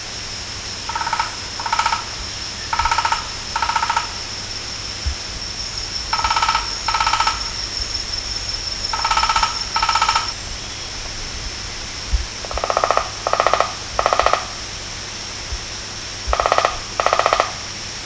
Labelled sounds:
Rufous-breasted Piculet (Picumnus rufiventris)
- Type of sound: song
- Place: Cocha Cashu Biological Station, Manu National Park, Peru
- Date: 2001-08-18
- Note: Response to playback. Bird approached on playback. 8 bursts of high pitched drumming followed by 5 bursts of low pitched drumming. Habitat: Evergreen lowland forest, Flood plain forest. Ref: CC3A212